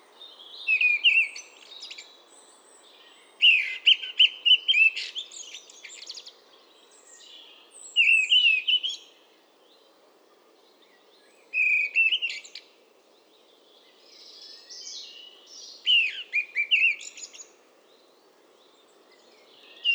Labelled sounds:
Mistle Thrush (Turdus viscivorus)
- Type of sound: song